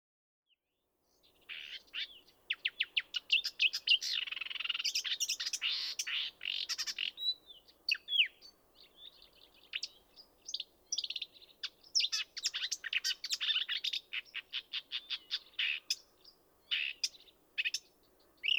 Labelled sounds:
Marsh Warbler (Acrocephalus palustris)
- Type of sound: song
- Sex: male
- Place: Fet, Akershus, Norway
- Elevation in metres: 150
- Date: 2014-06-25 01:40